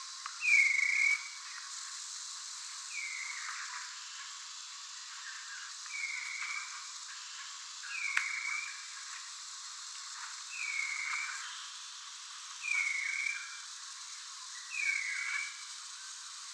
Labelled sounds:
White-chested Alethe (Chamaetylas fuelleborni)
- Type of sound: call
- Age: adult
- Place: Coutadas, Sofala, Mozambique
- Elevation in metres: 260
- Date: 2019-12-15 07:00
- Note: Typical whistle calls of the Alethe from dense lowland forests of the Coutadas in central Mozambique in the morning in summer